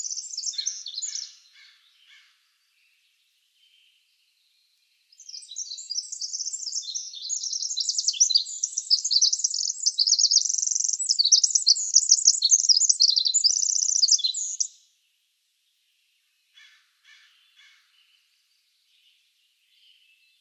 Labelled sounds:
Pacific Wren (Troglodytes pacificus)
- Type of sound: song